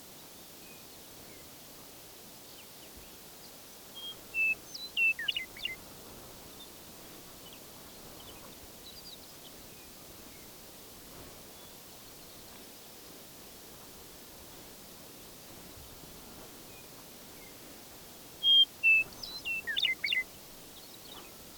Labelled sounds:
Western Meadowlark (Sturnella neglecta)